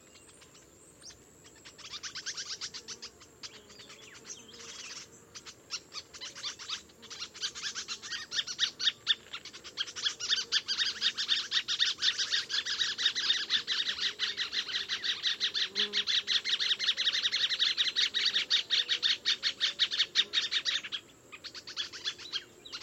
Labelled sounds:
Rufous-fronted Thornbird (Phacellodomus rufifrons)
- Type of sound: call
- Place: Bagua Chica, Amazonas, Peru
- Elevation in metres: 500
- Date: 2015-06-20 08:30